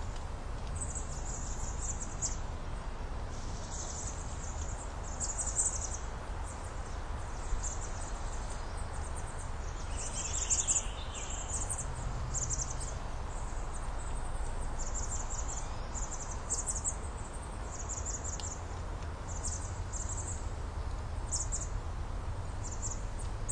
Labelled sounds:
Chestnut-backed Chickadee (Poecile rufescens)
- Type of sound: call